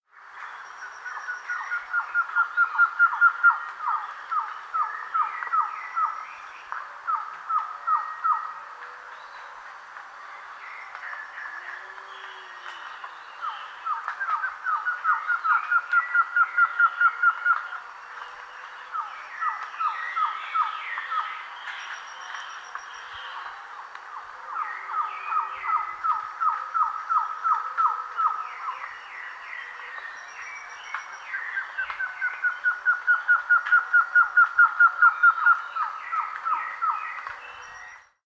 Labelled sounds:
Blue-crowned Trogon (Trogon curucui)
- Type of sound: song
- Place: Morro de Calzada, San Martín, Peru
- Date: 2008-01-01 06:45
- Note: ID certainty 90%. (Archiv. tape 524 side A track 78 seq. A)